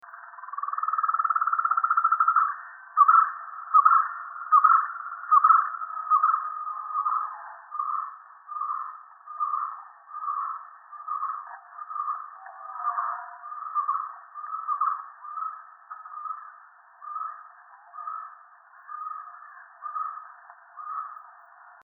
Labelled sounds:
White-cheeked Barbet (Psilopogon viridis)
- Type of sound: call, song
- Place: Aldona, North Goa, Goa, India
- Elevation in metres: 0
- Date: 2012-10-21 13:01